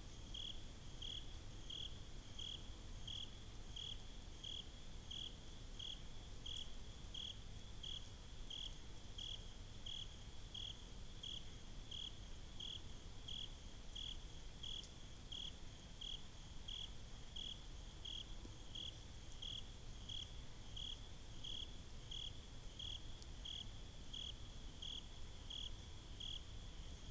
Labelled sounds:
Australian Masked Owl (Tyto novaehollandiae)